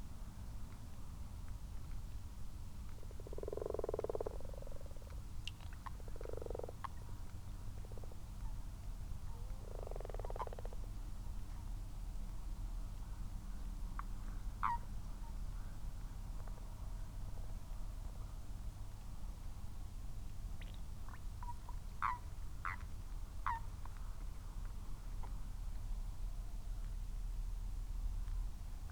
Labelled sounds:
Common Frog (Rana temporaria)
- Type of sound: advertisement call